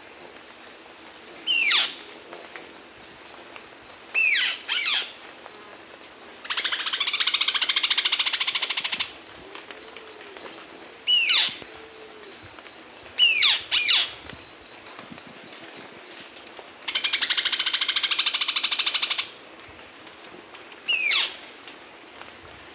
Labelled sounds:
East Amazonian Fire-eye (Pyriglena leuconota)